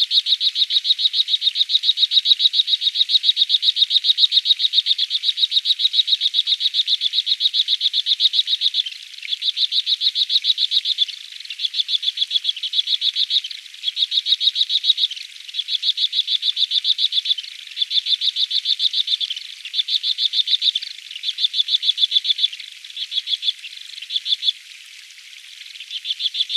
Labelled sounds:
Rufous-banded Miner (Geositta rufipennis)
- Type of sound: song